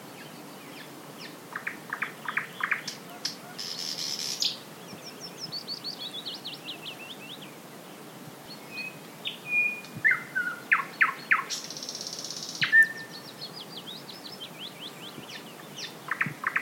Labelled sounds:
Thrush Nightingale (Luscinia luscinia)
- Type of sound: song
- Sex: male
- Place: Kosjärvi, Sippola, Kouvola, Kymenlaakso, Finland
- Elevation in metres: 20
- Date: 2016-05-07 11:39